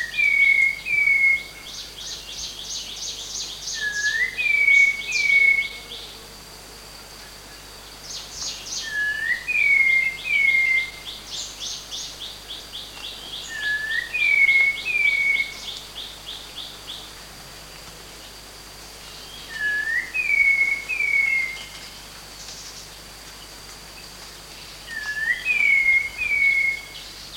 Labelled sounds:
Large Wren-Babbler (Turdinus macrodactylus)
- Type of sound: song